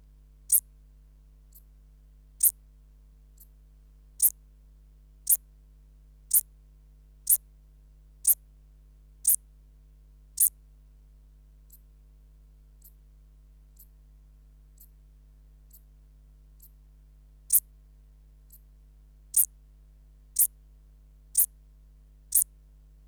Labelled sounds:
Uvarov's Marbled Bush-cricket (Eupholidoptera uvarovi)
- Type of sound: calling song